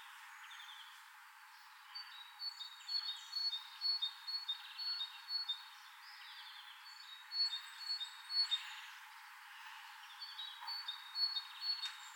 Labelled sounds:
Great Tit (Parus major)
- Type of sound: call